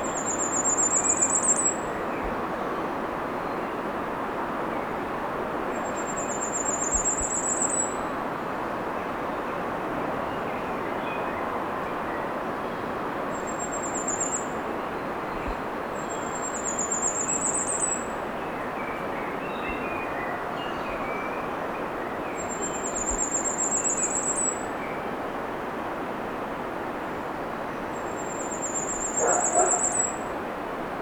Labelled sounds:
Common Firecrest (Regulus ignicapilla)
- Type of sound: song